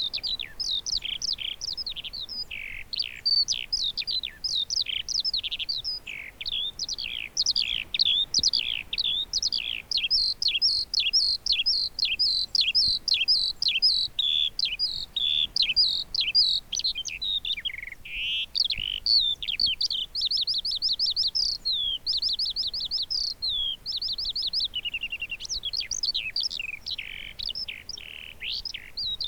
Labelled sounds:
Eurasian Skylark (Alauda arvensis)
- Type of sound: song